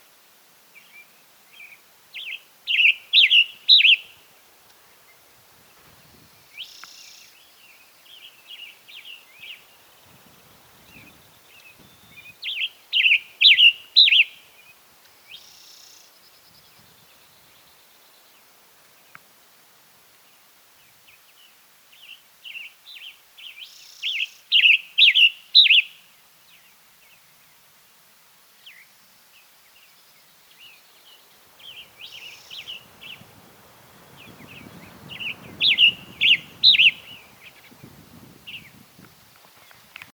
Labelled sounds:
Western Tanager (Piranga ludoviciana)
- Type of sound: song